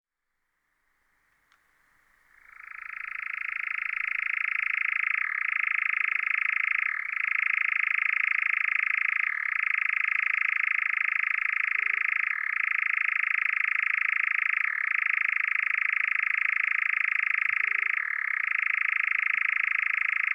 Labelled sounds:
European Nightjar (Caprimulgus europaeus)
- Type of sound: song
- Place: Tierra de Pinares (near Olmedo), Valladolid, Castilla y León, Spain
- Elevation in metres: 750
- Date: 2021-06-05 21:00